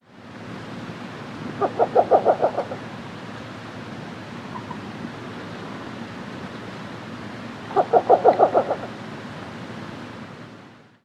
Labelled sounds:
Least Bittern (Ixobrychus exilis)
- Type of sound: song
- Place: Squaw Lake Campground, Imperial County, California, United States
- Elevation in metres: 60
- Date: 2016-03-10 05:02
- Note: Recorded from the marshy edge of a lake